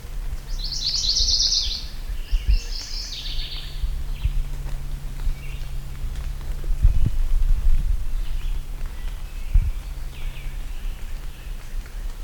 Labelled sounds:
Chestnut-sided Warbler (Setophaga pensylvanica)
- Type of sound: song
- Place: Michigan, Port Huron SGA, United States
- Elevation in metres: 250
- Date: 2008-06-15